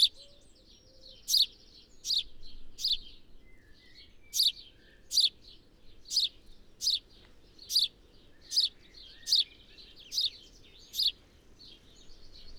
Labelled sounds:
House Sparrow (Passer domesticus)
- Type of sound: song